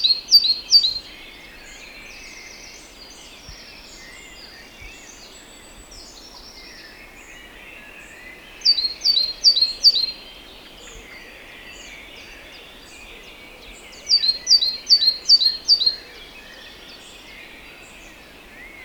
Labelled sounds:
Great Tit (Parus major)
- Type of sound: song